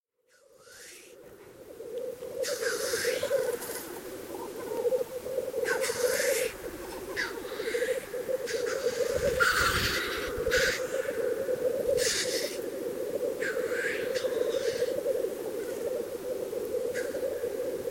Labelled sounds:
Black Grouse (Lyrurus tetrix)
- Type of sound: song
- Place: Tromsdalen, Verdal, Nord-Trøndelag, Norway
- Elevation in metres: 260
- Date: 2017-04-17 22:00